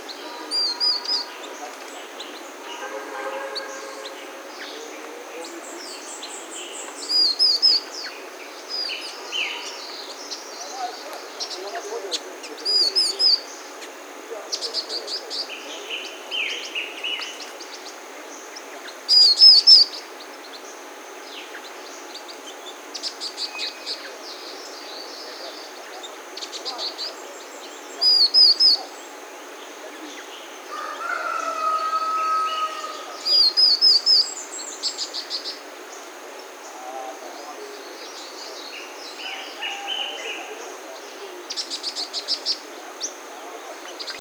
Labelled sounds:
Ashy-throated Parrotbill (Sinosuthora alphonsiana)